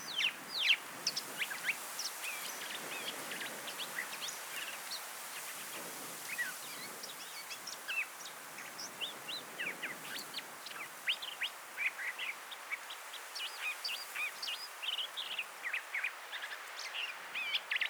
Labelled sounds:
Curve-billed Thrasher (Toxostoma curvirostre)
- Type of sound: song